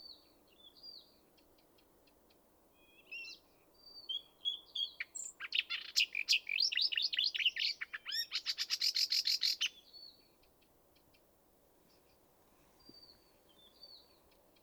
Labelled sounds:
Marsh Warbler (Acrocephalus palustris)
- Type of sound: song